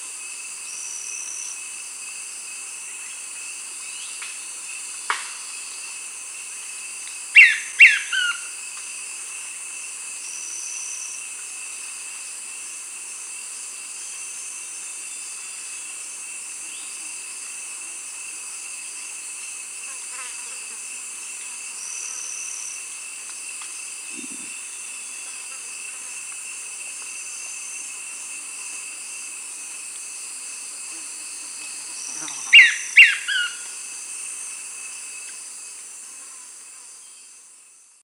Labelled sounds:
Brownish Twistwing (Cnipodectes subbrunneus)
- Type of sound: Song